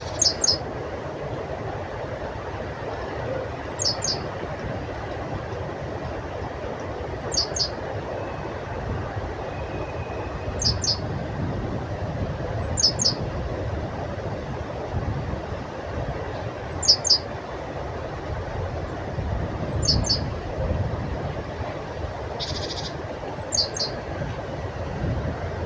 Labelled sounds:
Great Tit (Parus major)
- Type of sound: call, subsong
- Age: adult
- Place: Legnaro, Province of Padua, Veneto, Italy
- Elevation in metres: 10
- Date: 2023-02-24 16:00